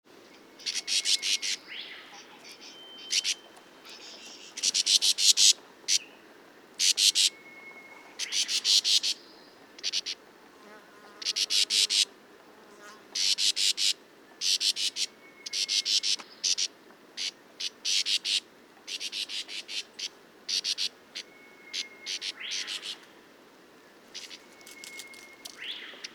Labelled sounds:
Tasmanian Scrubwren (Sericornis humilis)
- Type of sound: alarm call
- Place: Derwent Bridge, Walls of Jerusalem NP Tas, Australia
- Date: 2012-01-05 11:54